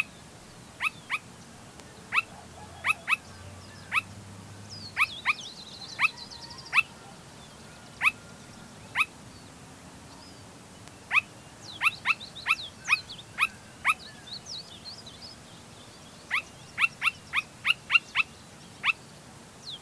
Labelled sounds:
Blackish Tapaculo (Scytalopus latrans)
- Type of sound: call